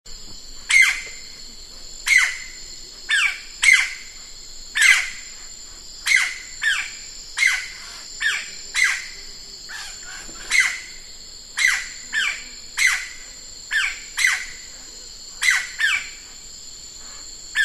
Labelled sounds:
White-bellied Woodpecker (Dryocopus javensis)
- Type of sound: call
- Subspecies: parvus
- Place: Linggi, Simeulue, Indonesia
- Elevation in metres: 60
- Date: 2001-11-19
- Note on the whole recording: Calls among group of four birds. Higher pitched call is from a male, lower pitched call from a female